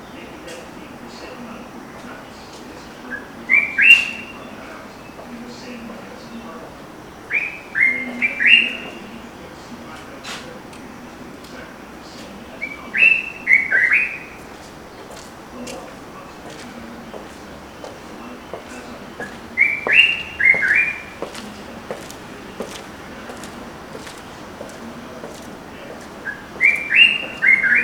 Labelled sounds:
Dark-capped Bulbul (Pycnonotus tricolor)
- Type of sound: song